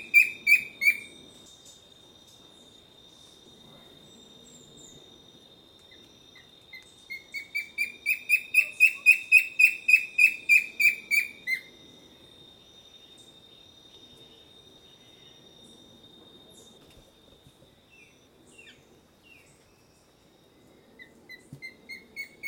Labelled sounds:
Cocoa Woodcreeper (Xiphorhynchus susurrans)
- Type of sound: song